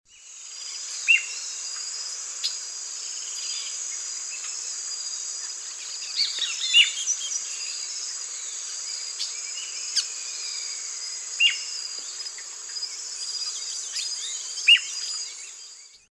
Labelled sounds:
Black-billed Thrush (Turdus ignobilis)
- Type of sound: call, calls
- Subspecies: debilis
- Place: Sucumbíos: 'Sacha Lodge', n bank Río Napo, Ecuador
- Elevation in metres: 220